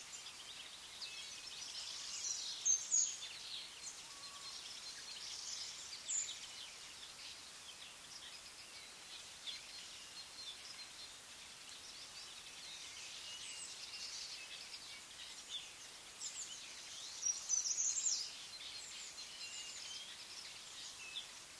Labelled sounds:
Short-toed Treecreeper (Certhia brachydactyla)